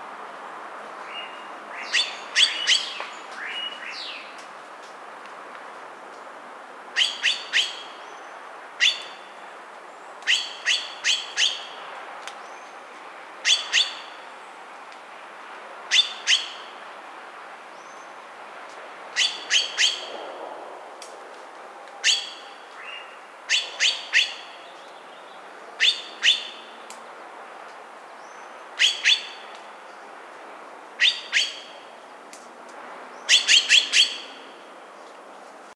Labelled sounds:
Unicolored Jay (Aphelocoma unicolor)
- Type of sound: call